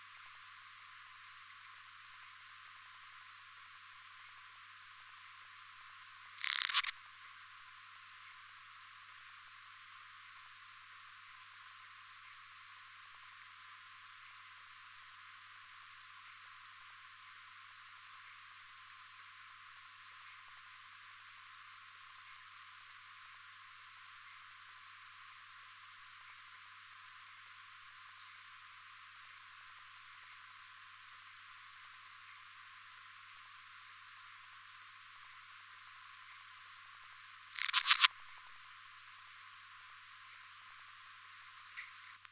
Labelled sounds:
Dirphys Greek Bush-cricket (Parnassiana dirphys)
- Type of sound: calling song
- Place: Evia, Dirphys-Geb., Gipfel Delfi, Greece
- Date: 1999-07-08